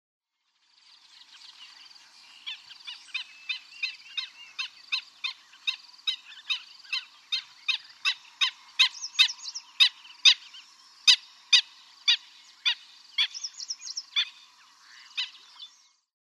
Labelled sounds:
Black-winged Stilt (Himantopus himantopus)
- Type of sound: call
- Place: Muzi Pan, Kwazulu-Natal, South Africa
- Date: 2014-11-03 07:00